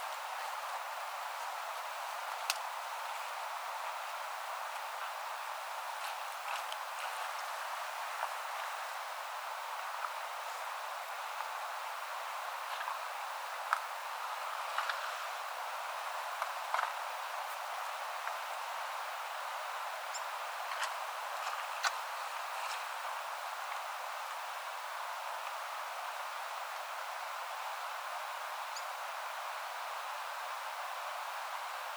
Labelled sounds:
Golden-backed Mountain Tanager (Cnemathraupis aureodorsalis)